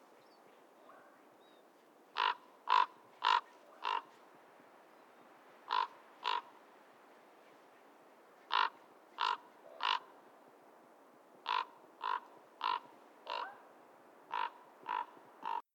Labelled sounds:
Northern Raven (Corvus corax)
- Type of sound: call